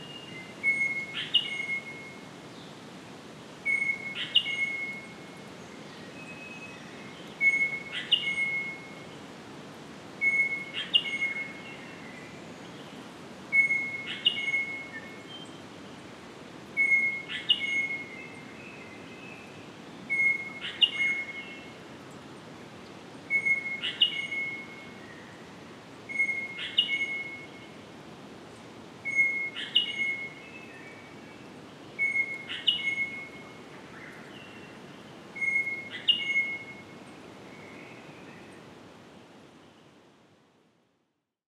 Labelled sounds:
Green Rosella (Platycercus caledonicus)
- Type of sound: song